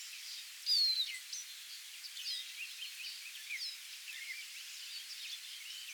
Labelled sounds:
Eurasian Siskin (Spinus spinus)
- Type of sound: flight call
- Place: Dąbrowa, Gmina Świerczów, Opole Voivodeship, Poland
- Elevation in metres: 150
- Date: 2023-03-31 09:30